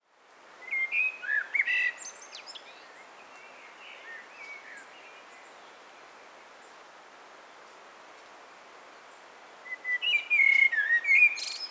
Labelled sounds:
Common Blackbird (Turdus merula)
- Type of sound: song
- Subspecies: cabrerae
- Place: Madeira, Portugal
- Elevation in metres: 800
- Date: 2016-04-29 19:00